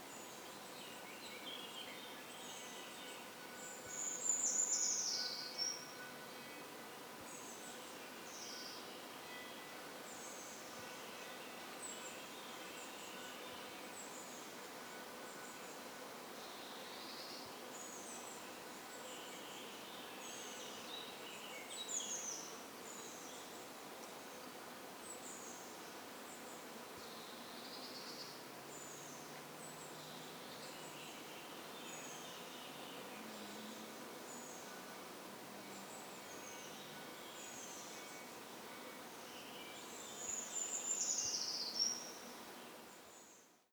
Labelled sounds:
Eurasian Treecreeper (Certhia familiaris)
- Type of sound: song